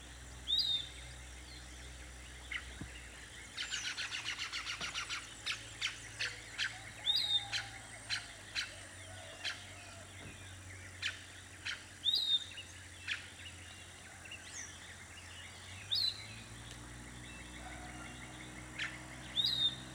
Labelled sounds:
Piratic Flycatcher (Legatus leucophaius)
- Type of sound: call, song
- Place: Roura, Arrondissement de Cayenne, French Guiana
- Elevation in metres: 10
- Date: 2022-11-07 09:00